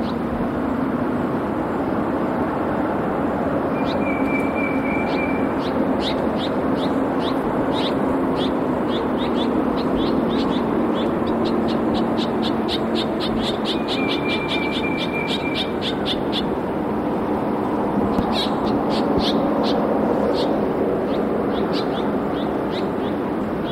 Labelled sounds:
Great Woodswallow (Artamus maximus)
- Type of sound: song